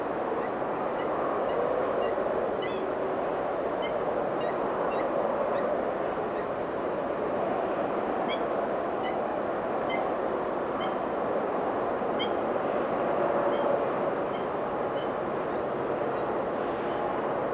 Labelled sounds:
Black-winged Stilt (Himantopus himantopus)
- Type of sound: flight call, nocturnal flight call
- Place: Saint-Rambert-d'Albon, Drôme, Auvergne-Rhône-Alpes, France
- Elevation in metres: 160
- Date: 2019-04-20 02:00